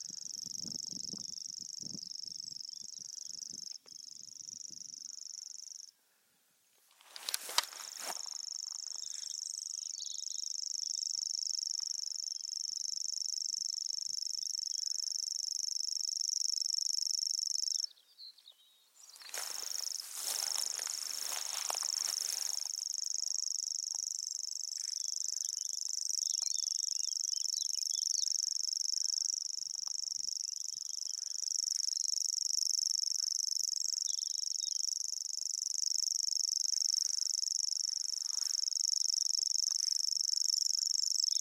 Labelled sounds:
Common Grasshopper Warbler (Locustella naevia)
- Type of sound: song